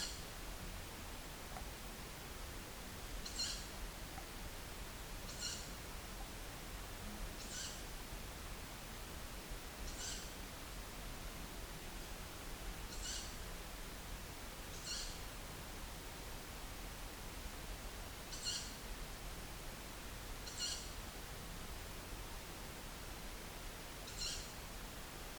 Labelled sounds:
Tawny Owl (Strix aluco)
- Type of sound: begging call